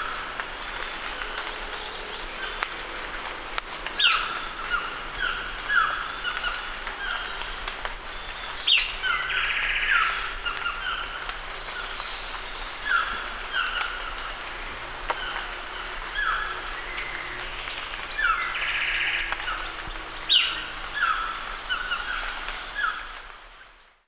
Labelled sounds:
Yellow-throated Spadebill (Platyrinchus flavigularis)
- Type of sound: song